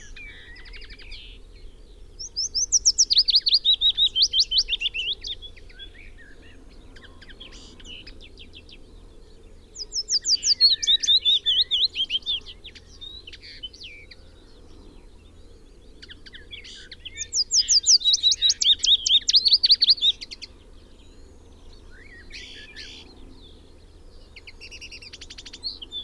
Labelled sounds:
Willow Warbler (Phylloscopus trochilus)
- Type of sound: song
- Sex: male
- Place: Ryedale District (near West Lutton), North Yorkshire, England, United Kingdom
- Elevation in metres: 100
- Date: 2012-05-06 07:00
- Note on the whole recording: Willow warbler singing ... soundscape ... not filtered ... parabolic ... bird scarers ... traffic noise